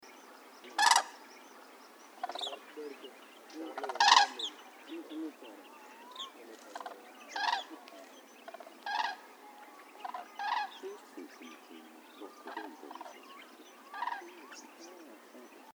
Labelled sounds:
Common Crane (Grus grus)
- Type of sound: flight call
- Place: West of Chhari Lake, Kutch, Gujarat (1), India
- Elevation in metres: 180
- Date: 2013-01-29 07:00